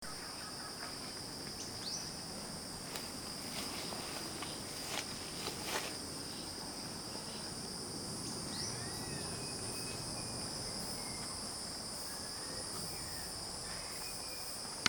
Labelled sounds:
White-winged Tanager (Piranga leucoptera)
- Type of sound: call
- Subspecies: leucoptera
- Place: Parque Nacional La Muralla, Olancho, Honduras
- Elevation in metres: 900
- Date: 2016-07-28 11:30